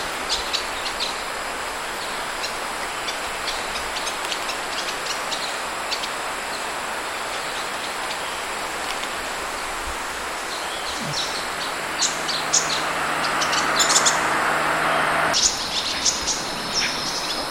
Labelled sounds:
Chestnut-crested Yuhina (Staphida everetti)
- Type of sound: call
- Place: Rafflesia Information Centre, Crocker Range, Sabah, Borneo, Malaysia
- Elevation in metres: 1400
- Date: 2013-08-15 09:30
- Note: Several birds moving through the canopy along the road